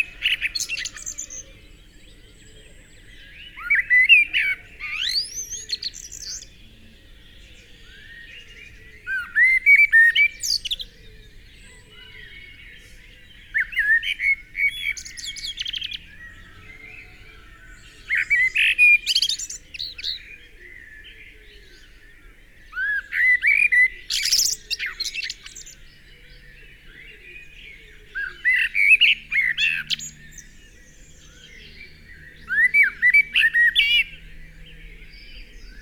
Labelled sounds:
Common Blackbird (Turdus merula)
- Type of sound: song